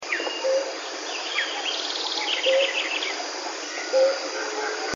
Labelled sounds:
Blue Ground Dove (Claravis pretiosa)
- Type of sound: song
- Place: Fazenda Marruá, Barra do Ouro, Tocantins, Brazil
- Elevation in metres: 220
- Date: 2009-05-23 07:00